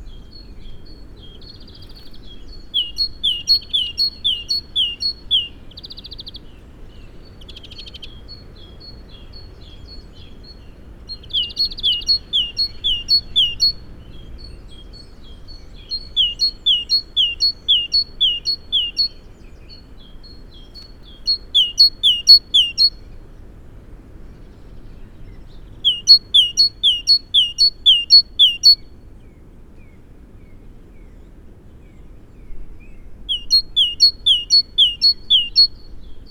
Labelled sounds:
Great Tit (Parus major)
- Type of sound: song